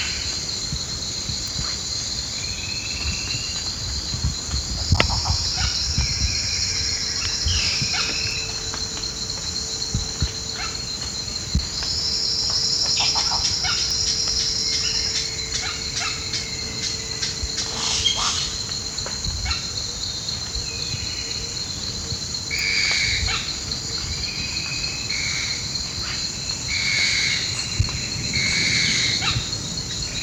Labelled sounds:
Yellow-rumped Cacique (Cacicus cela)